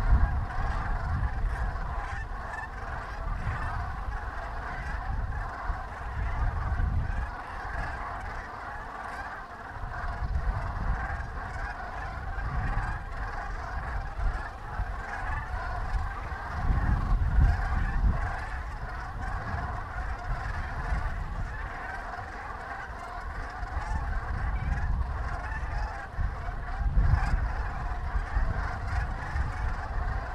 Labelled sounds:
Brant Goose (Branta bernicla)
- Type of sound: call